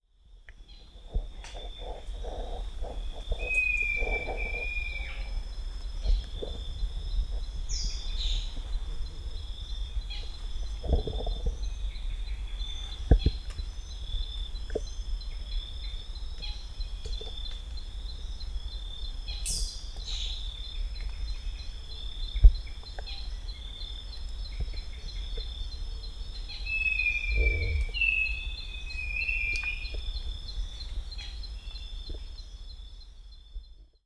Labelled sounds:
Brown-winged Schiffornis (Schiffornis turdina)
- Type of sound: song
- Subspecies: turdina
- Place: Cravolândia, Bahia, Brazil
- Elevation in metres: 700
- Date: 2020-02-05 07:30